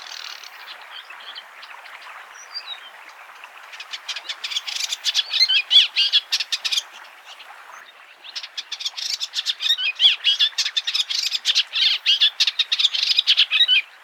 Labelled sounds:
Eastern Olivaceous Warbler (Iduna pallida)